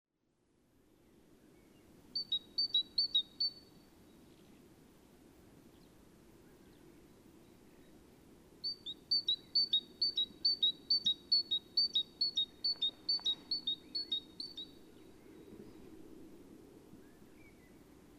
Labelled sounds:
Great Tit (Parus major)
- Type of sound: song
- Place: Knyszyn Forest (near Cieliczanka), Podlaskie Voivodeship, Poland
- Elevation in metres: 150
- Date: 2016-03-10 06:30
- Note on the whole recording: habitat: temperate coniferous forest behaviour: bird singing from a spruce tree